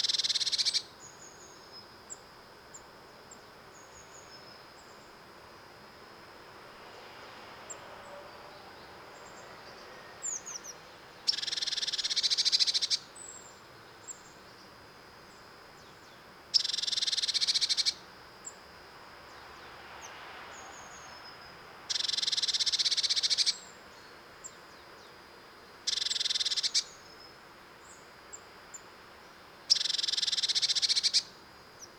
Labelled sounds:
Eurasian Blue Tit (Cyanistes caeruleus)
- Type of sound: call